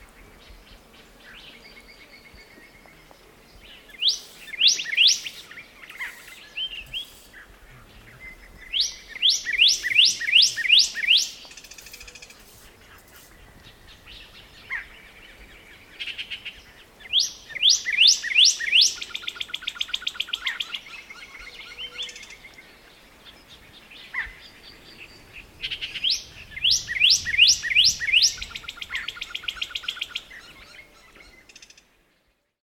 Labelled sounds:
Northern Cardinal (Cardinalis cardinalis)
- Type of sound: song